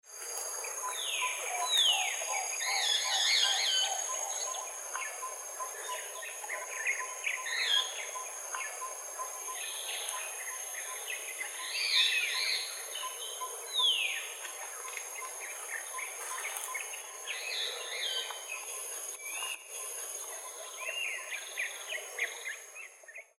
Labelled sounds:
Mountain Oriole (Oriolus percivali)
- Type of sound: call, song
- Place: Mubwindi trail, Ruhija, Bwindi Impenetrable Forest, Uganda
- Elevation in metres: 2200
- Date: 2015-02-27 12:17
- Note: Two individuals vocalizing (see XC239713). Habitat: primary montane forest